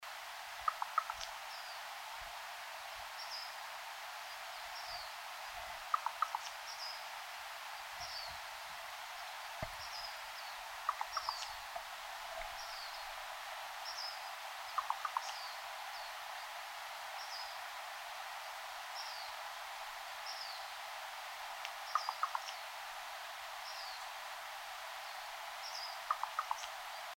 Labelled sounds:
Black Phoebe (Sayornis nigricans)
- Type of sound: song
- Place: Merced River, Mariposa County, California, United States
- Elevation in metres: 340
- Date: 2016-08-26 06:00
- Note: The "clock, clock" is the Raven. Same recording as XC351286. Editing: High-pass filter, cutoff frequency 0.6kHz, some amplification. Equipment: Olympus WS-822 digital recorder with Audio-technica ATR 6550 shotgun